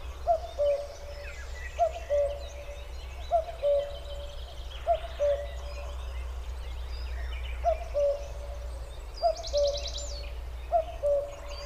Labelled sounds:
Common Cuckoo (Cuculus canorus)
- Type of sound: song